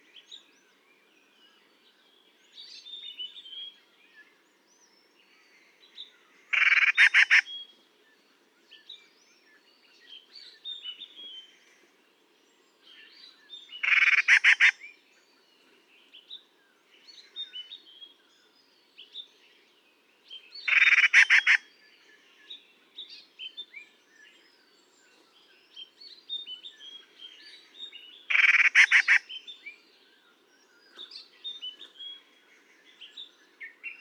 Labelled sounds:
Grey Treepie (Dendrocitta formosae)
- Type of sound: call